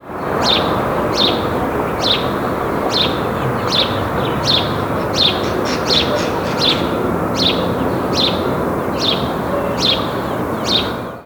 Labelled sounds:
House Sparrow (Passer domesticus)
- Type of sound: dawn song, song
- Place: Xalapa Enríquez, Xalapa, Veracruz, Mexico
- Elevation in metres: 1400
- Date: 2016-04-27 07:00